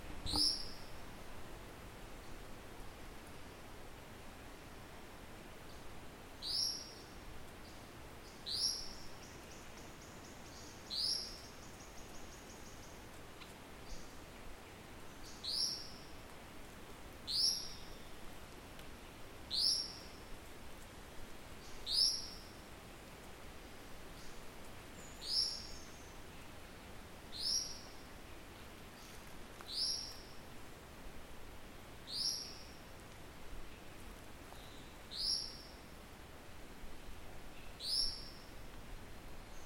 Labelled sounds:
Yellow-olive Flatbill (Tolmomyias sulphurescens)
- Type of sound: song
- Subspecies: sulphurescens
- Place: Tijuca National Park - RJ, Brazil
- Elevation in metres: 500
- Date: 2016-05-21 09:30